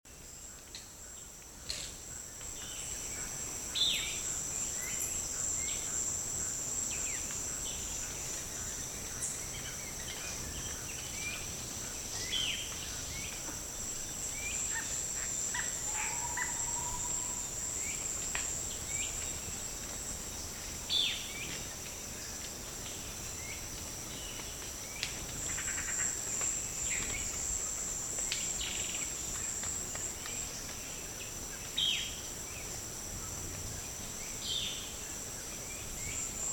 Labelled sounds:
Golden-headed Manakin (Ceratopipra erythrocephala)
- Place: PNN Chiribiquete, cunaré- Amú, Colombia
- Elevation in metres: 350
- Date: 2001-01-02